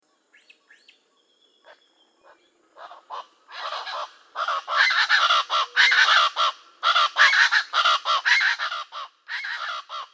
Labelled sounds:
Speckled Chachalaca (Ortalis guttata)
- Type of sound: call, duet
- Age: adult
- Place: RN Chuchini, Beni Department, Bolivia
- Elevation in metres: 150
- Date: 2021-11-10 07:37